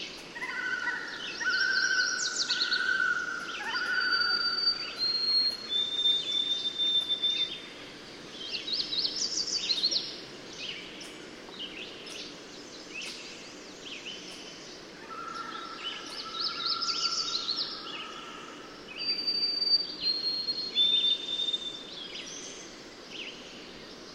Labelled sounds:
White-throated Sparrow (Zonotrichia albicollis)
- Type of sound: song